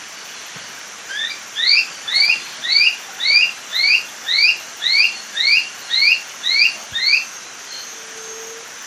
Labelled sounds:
Stripe-necked Tody-Tyrant (Hemitriccus striaticollis)
- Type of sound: song
- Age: adult
- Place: Aparecida de Goiânia, Viveiro Madeira Real, Goiás, Brazil
- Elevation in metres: 750
- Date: 2022-03-26 8:29